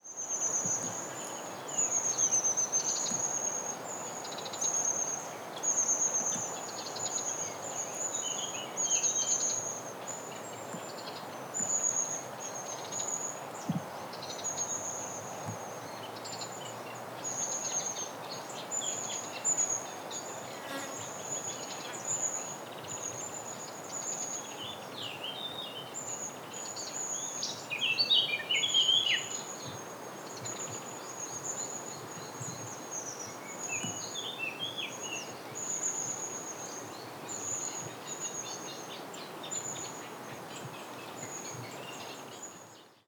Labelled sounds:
Long-tailed Tit (Aegithalos caudatus)
- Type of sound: call
- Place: observatorio de la rocina, el rocío, huelva, andalucía, Spain
- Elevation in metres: 10
- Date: 2022-07-02 12:20